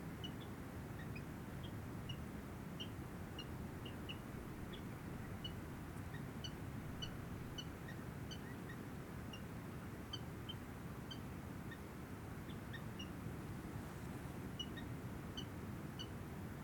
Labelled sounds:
Water Rail (Rallus aquaticus)